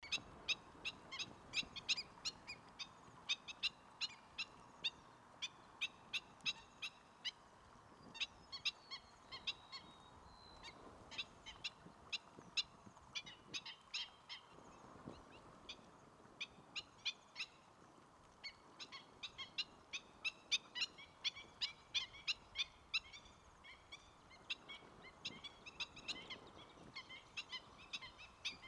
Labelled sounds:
Black-winged Stilt (Himantopus himantopus)
- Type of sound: call
- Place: Tambon Laem Phak Bia, Amphoe Ban Laem, Chang Wat Phetchaburi, Thailand
- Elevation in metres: 0
- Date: 2019-07-26 10:00